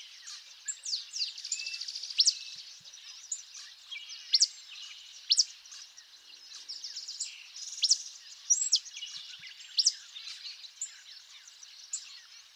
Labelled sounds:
Bridled Sparrow (Peucaea mystacalis)
- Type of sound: song